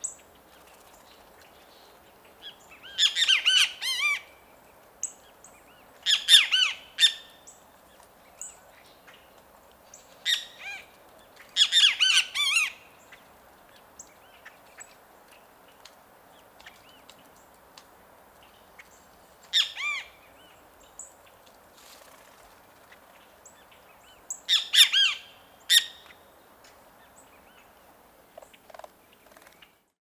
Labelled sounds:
Great Kiskadee (Pitangus sulphuratus)